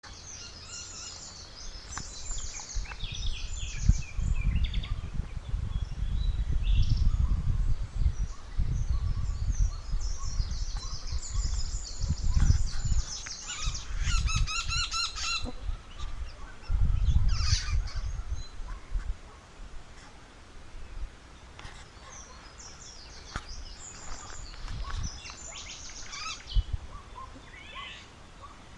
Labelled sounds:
Eurasian Golden Oriole (Oriolus oriolus)
- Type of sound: alarm call, call
- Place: Benevento (near Masseria Catalano), Provincia di Benevento, Campania, Italy
- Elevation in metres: 110
- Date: 2016-06-15 08:00